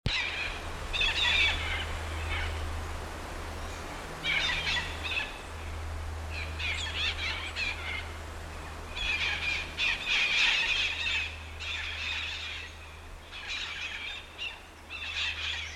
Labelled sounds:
Golden-plumed Parakeet (Leptosittaca branickii)
- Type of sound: call
- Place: Quebrada San José / Río Toche, Colombia
- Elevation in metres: 2742
- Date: 1998-08-18